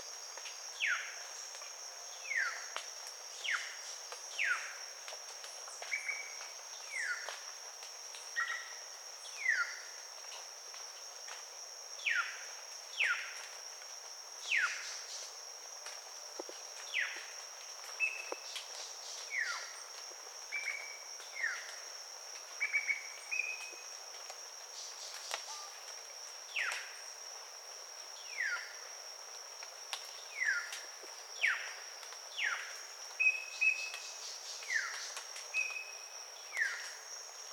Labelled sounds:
Cayenne Jay (Cyanocorax cayanus)
- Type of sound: call?
- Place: La Escalera, Sierra de Lema, Bolívar, Venezuela
- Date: 2006-12-31 08:00